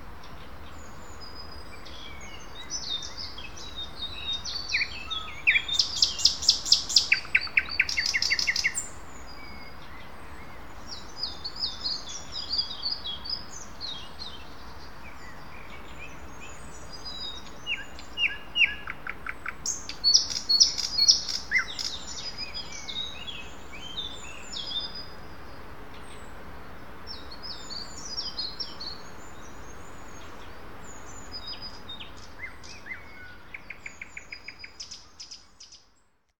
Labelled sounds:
Thrush Nightingale (Luscinia luscinia)
- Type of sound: song